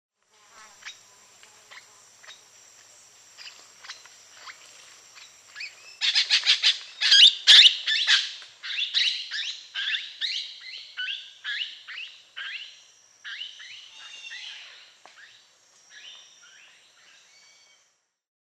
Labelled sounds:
Orange-cheeked Parrot (Pyrilia barrabandi)
- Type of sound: call
- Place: Flor de Inirida, Guainía, Colombia
- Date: 2021-11-22 07:00
- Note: Calls, first perched , then alarm call and in flight after taking off